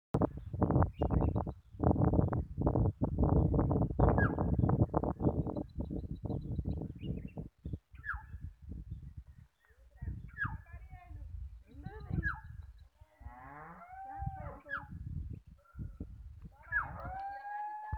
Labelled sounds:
Black-headed Oriole (Oriolus larvatus)
- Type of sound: call
- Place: kwakilusu, oloitoktok, Kenya
- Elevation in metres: 1400
- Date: 2017-11-16 10:35
- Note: the same bird in XC393448,with human voices in the background